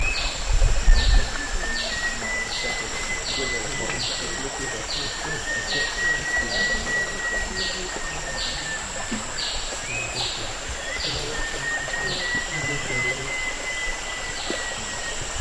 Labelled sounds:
Chocolate-backed Kingfisher (Halcyon badia)
- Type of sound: call, song
- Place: Jomoro, Western Region, Ghana
- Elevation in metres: 80
- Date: 2016-11-14 08:00